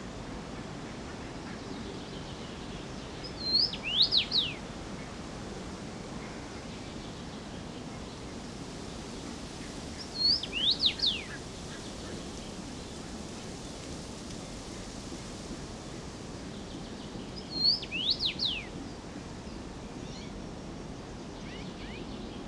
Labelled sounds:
Common Rosefinch (Carpodacus erythrinus)